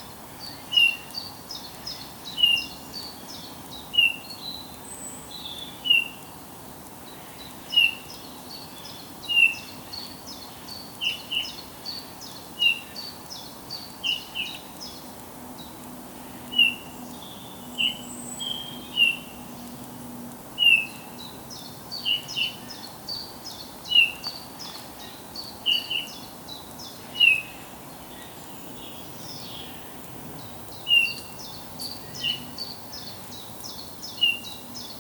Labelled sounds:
Eurasian Bullfinch (Pyrrhula pyrrhula)